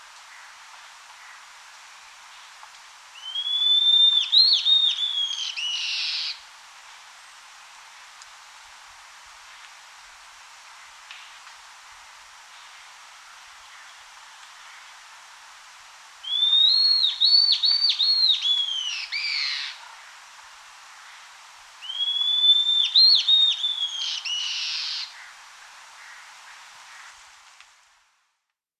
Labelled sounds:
Hairy-crested Antbird (Rhegmatorhina melanosticta)